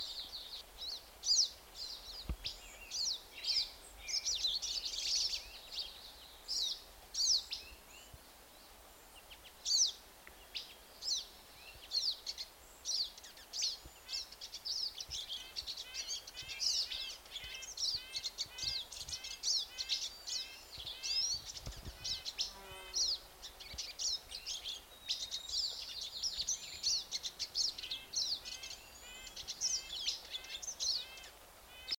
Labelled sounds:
American Goldfinch (Spinus tristis)
- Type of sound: call
- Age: adult
- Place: Quilcene, Jefferson County, Washington, United States
- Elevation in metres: 180
- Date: 2020-07-05 20:12
- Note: habitat large open clearcut, with a 15 ft wide strip of trees left standing along a small stream. Trees mostly deciduous. Large flock of goldfinch occupying the upper canopy of these trees. Lots of loud chatter among the flock